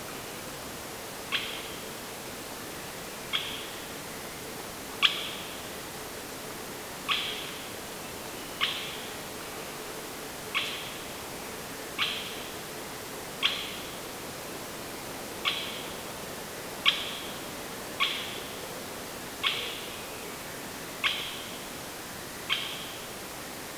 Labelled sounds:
African Goshawk (Accipiter tachiro)
- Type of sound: call